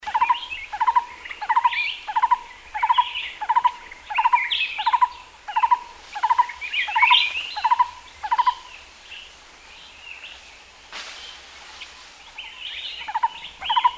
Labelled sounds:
Green-eared Barbet (Psilopogon faiostrictus)
- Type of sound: song
- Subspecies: faiostrictus
- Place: Kaeng Krachan National Park, KM 26-29, Phetchaburi, Thailand
- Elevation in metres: 750
- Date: 2012-01-25